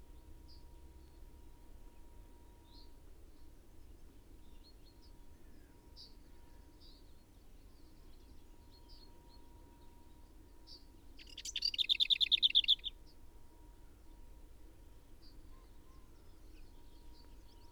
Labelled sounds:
Lesser Whitethroat (Curruca curruca)
- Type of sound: song